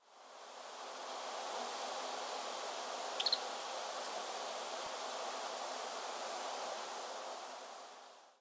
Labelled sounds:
Lapland Longspur (Calcarius lapponicus)
- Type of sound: flight call, nocturnal flight call
- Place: Bekemaheerd, Groningen, Groningen, Netherlands
- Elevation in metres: 0
- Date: 2020-09-11 00:30